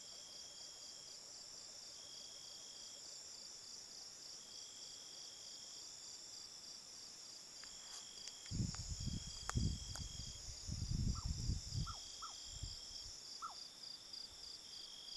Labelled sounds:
Nubian Nightjar (Caprimulgus nubicus)
- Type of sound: song